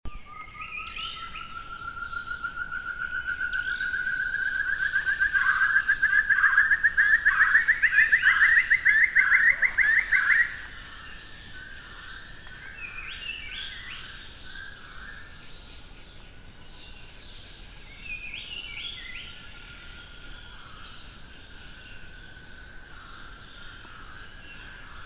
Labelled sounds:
Ferruginous Partridge (Caloperdix oculeus)
- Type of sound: song
- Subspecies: oculeus
- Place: Kaeng Krachan National Park, KM 7-12, Phetchaburi, Thailand
- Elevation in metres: 340
- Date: 2012-12-15 07:12
- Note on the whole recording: At least two pairs calling from both roadsides around km 7 (location may not be exact). In the end (after recordings were made), we ended up seeing 1 flushed bird just off the road